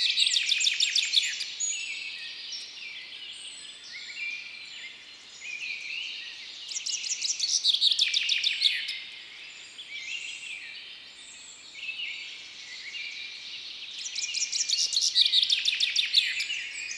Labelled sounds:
Common Chaffinch (Fringilla coelebs)
- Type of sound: song